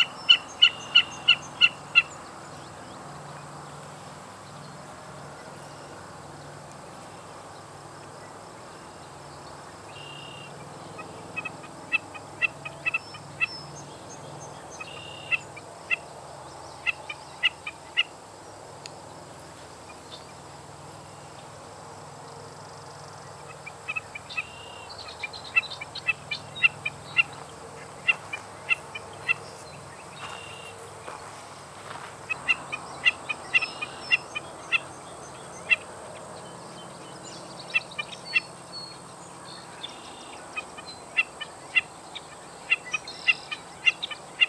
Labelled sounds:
Wilson's Snipe (Gallinago delicata)